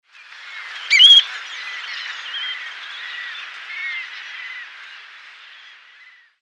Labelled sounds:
American Golden Plover (Pluvialis dominica)
- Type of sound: song
- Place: Rio Lluta, Arica, I Region, Chile
- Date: 2003-02-16